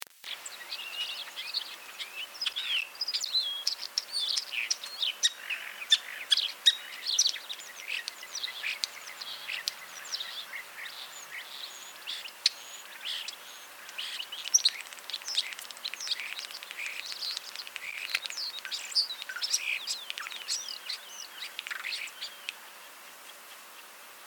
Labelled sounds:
Spotless Starling (Sturnus unicolor)
- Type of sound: song
- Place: Algajola, Haute-Corse, Corse, France
- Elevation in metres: 20
- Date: 2018-10-08 12:30
- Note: same bird as XC440220